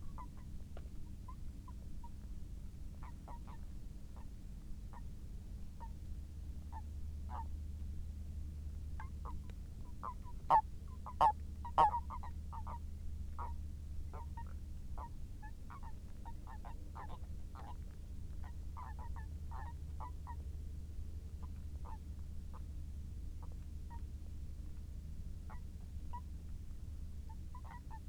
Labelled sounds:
Common Toad (Bufo bufo)
- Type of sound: advertisement call